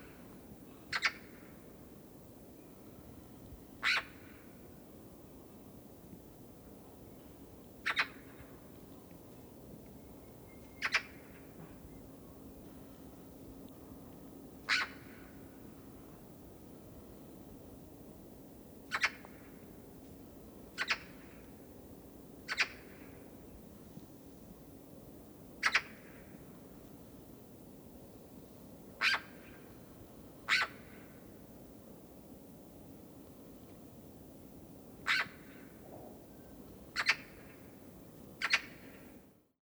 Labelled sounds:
Eurasian Magpie (Pica pica)
- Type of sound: call